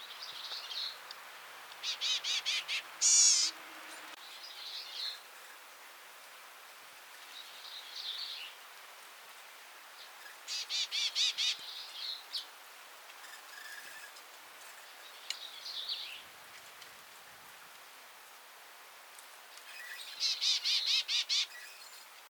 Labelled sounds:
California Gnatcatcher (Polioptila californica)
- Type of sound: call